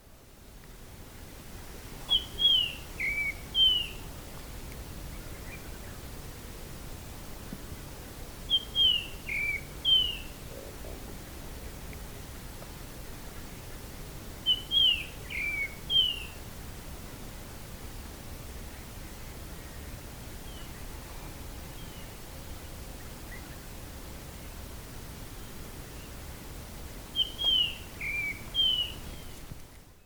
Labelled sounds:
White-browed Scrub Robin (Cercotrichas leucophrys)
- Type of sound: song
- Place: Masuku Lodge, Choma, Southern, Zambia
- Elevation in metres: 1200
- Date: 2013-03-05 06:30
- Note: Presumably ssp. ovamboensis in this location